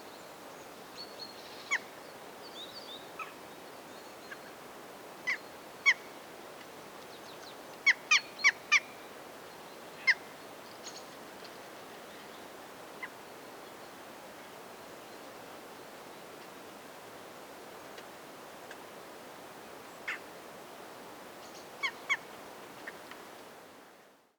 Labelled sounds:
Western Jackdaw (Coloeus monedula)
- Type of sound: call